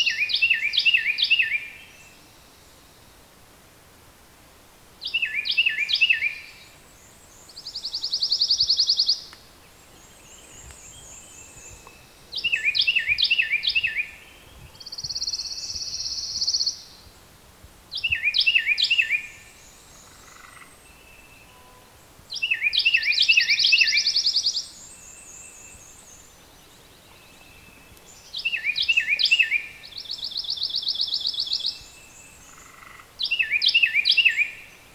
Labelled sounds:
Carolina Wren (Thryothorus ludovicianus)
- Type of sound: song